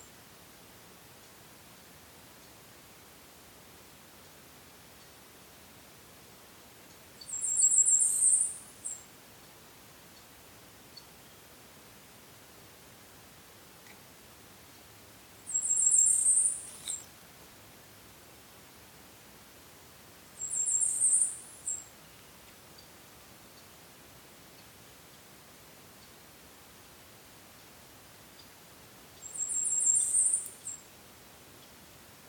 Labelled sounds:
Slaty Finch (Haplospiza rustica)
- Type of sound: song
- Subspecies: barrilesensis
- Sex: male
- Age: adult
- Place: Copey, Dota, San José, Costa Rica
- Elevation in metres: 2500
- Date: 2021-01-31 11:00